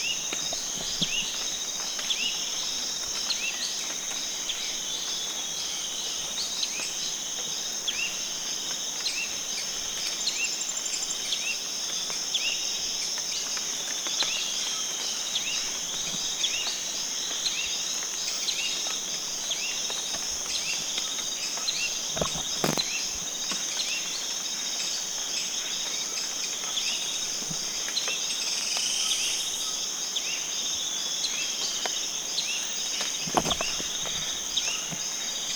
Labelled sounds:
Zimmer's Flatbill (Tolmomyias assimilis)